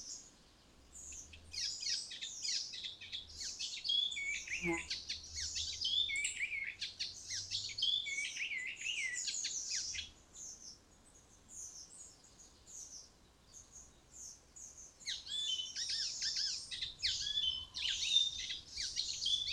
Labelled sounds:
Icterine Warbler (Hippolais icterina)
- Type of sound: song